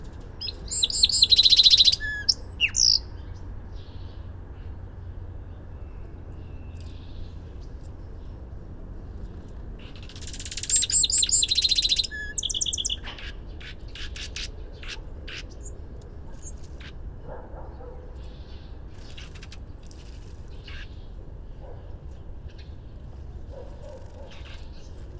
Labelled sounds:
Song Sparrow (Melospiza melodia)
- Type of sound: song
- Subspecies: mexicana
- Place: Mx, Distrito Federal, Lomas de Bezares, Calle Colina, Mexico
- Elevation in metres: 2400
- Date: 2017-11-26 07:30